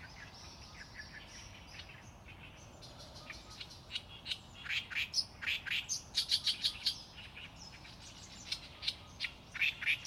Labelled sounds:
Oriental Reed Warbler (Acrocephalus orientalis)
- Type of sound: song